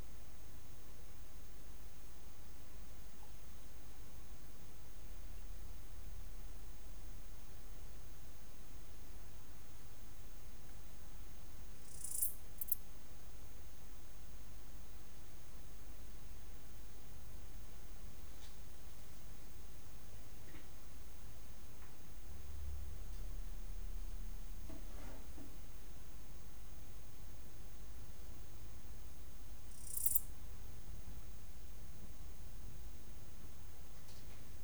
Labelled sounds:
Stal's Saddle Bush-cricket (Lluciapomaresius stalii)